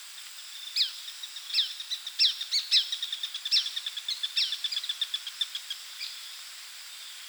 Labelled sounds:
Grey-rumped Treeswift (Hemiprocne longipennis)
- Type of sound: call
- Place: Bukit Panchor State Park, Penang, Malaysia
- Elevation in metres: 60
- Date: 2016-11-23 18:31